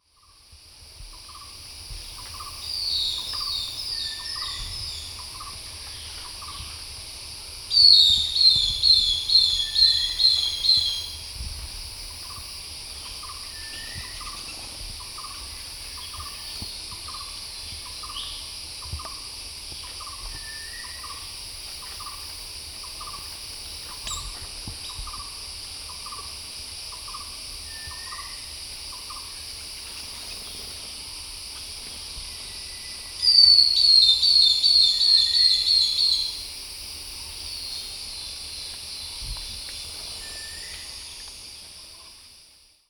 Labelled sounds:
Long-tailed Broadbill (Psarisomus dalhousiae)
- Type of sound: call
- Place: Maxwell Trail, Fraser's Hill, Malaysia
- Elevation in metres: 1200
- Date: 2023-08-16 11:05